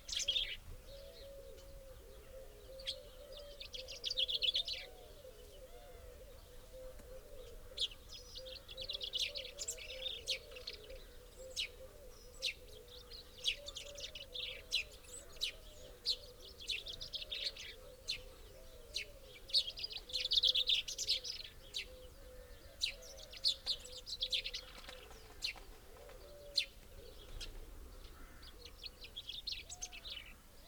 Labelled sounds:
Eurasian Tree Sparrow (Passer montanus)
- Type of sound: call